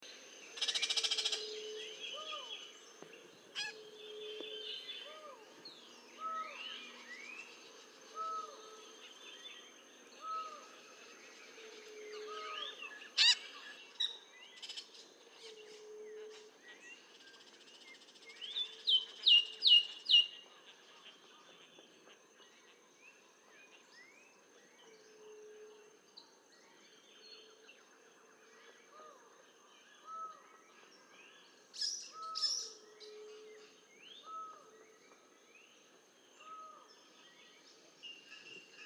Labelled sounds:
Streak-backed Oriole (Icterus pustulatus)
- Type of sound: call, song
- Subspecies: microstictus
- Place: Tecuitata (pueblo), Nayarit, Mexico
- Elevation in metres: 400
- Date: 2019-04-28 07:30
- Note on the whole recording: rattles, enh calls, rasps, and a day song (by an adult male, but overall more than one bird present), a day song after 0:18